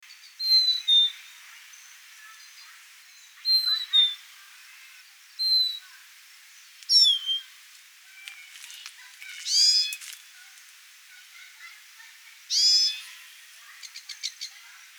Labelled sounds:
Lesser Goldfinch (Spinus psaltria)
- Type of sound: call, flight call
- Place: Gregory Canyon, Boulder Co., Colorado, United States
- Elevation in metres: 1700
- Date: 2014-06-05 10:50
- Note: This is all one cut, but I have shortened the intervals between some calls. Note how the calling sequence proceeds from an aberrant opening call (recalling Black-capped Chickadee) to more typical notes